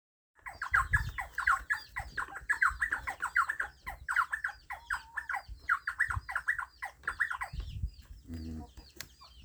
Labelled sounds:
Bicolored Wren (Campylorhynchus griseus)
- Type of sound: song
- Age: adult
- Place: Reserva Forestal Protectora El Palomar, Piojó, Atlantico, Colombia
- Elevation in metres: 190
- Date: 2022-05-26 08:30
- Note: Finca de Pedro Oliveros